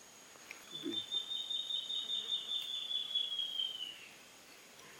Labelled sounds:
Black-faced Antbird (Myrmoborus myotherinus)
- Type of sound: song
- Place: Sinop, Cascalheiras - Mato Grosso, Brazil
- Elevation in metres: 340
- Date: 2022-09-18 8:06